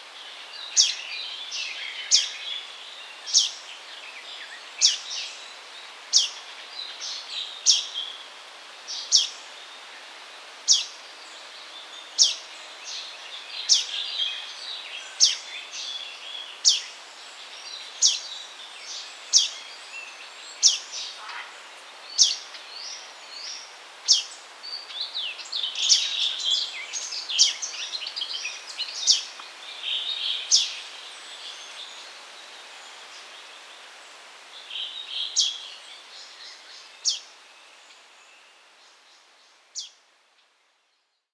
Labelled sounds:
Common Chaffinch (Fringilla coelebs)
- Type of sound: begging call